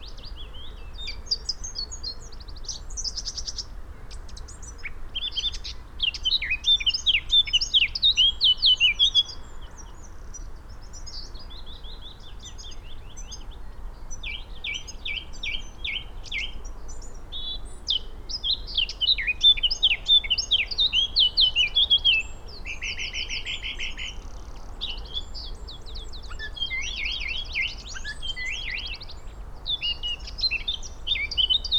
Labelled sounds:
Eurasian Blackcap (Sylvia atricapilla)
- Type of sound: song